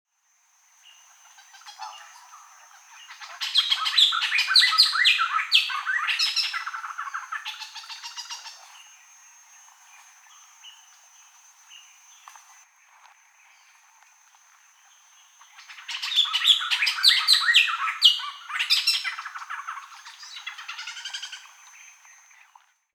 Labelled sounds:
Joyful Greenbul (Chlorocichla laetissima)
- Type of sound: song
- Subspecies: laetissima
- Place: Nykaweri Forest, Narok County, Kenya
- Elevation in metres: 1800
- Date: 2017-03-24 09:30